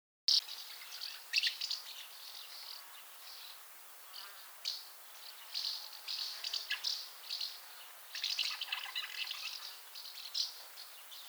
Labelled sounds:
Common House Martin (Delichon urbicum)
- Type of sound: call, flight call, song
- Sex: female, male
- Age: adult, juvenile
- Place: Hagenheim/Hofstetten, Landsberg/Lech, Oberbayern, Bayern, Germany
- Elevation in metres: 650
- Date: 2020-08-09 11:04
- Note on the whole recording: at least 20 House Martins sitting, flying and hunting for insects in a little corner of their breeding territory in the middle of the villlage